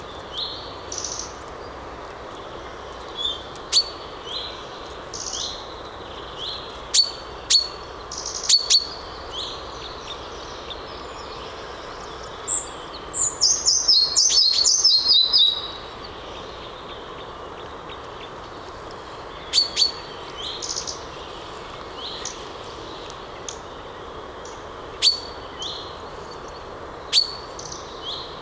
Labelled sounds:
Red-breasted Flycatcher (Ficedula parva)
- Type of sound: call, song
- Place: Sundsvall, Västernorrlands län, Sweden
- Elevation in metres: 0
- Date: 2020-06-02 16:00